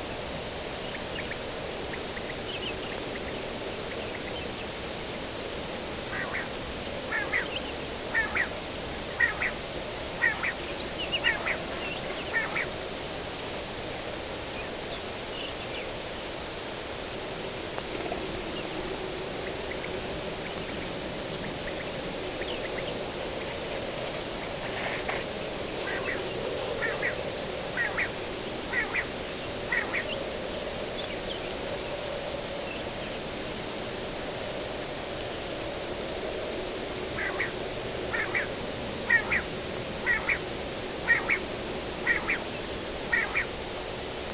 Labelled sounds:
Common Quail (Coturnix coturnix)
- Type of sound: song